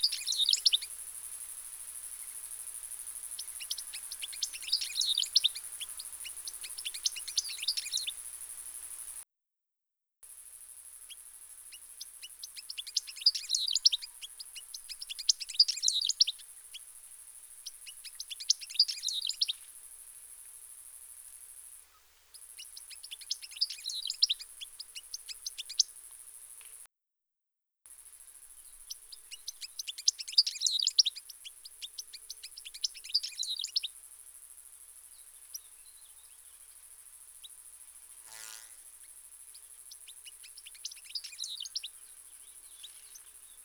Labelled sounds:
Scrub Euphonia (Euphonia affinis)
- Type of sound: song